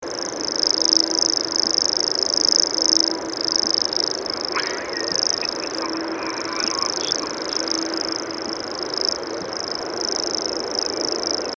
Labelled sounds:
Common Grasshopper Warbler (Locustella naevia)
- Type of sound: song
- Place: London Borough of Havering (near Rainham), Greater London, England, United Kingdom
- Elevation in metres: 10
- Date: 2017-05-27 08:30